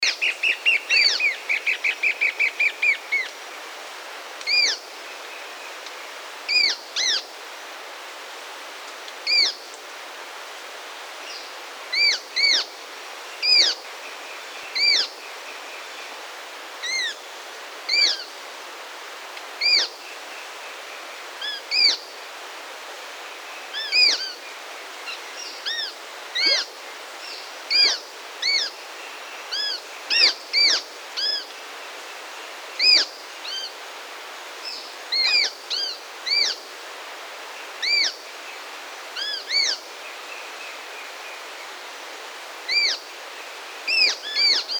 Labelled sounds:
Silvery-flanked Antwren (Myrmotherula luctuosa)
- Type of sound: call
- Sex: female
- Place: Reserva Natural da Vale - Linhares, Espirito Santo, Brazil
- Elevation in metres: 70